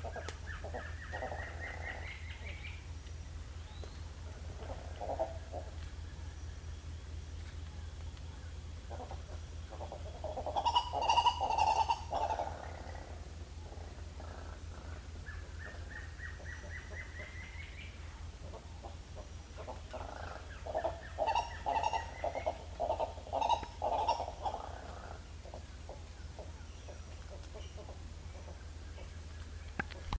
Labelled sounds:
Green Ibis (Mesembrinibis cayennensis)
- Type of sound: song